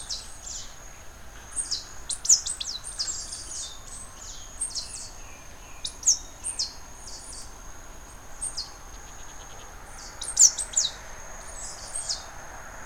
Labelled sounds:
Bicolored Conebill (Conirostrum bicolor)
- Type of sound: song
- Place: Laguna Unare, Anzoategui, Venezuela
- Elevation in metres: 0
- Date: 2002-08-04 06:30
- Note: ID certainty 100%. (Archiv. tape 159 side A track 29 seq. C)